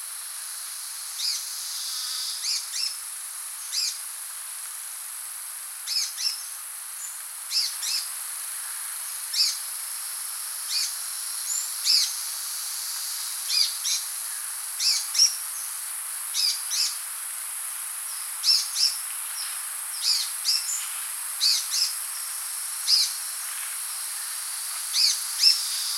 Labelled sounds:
Plain Sunbird (Anthreptes simplex)
- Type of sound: begging call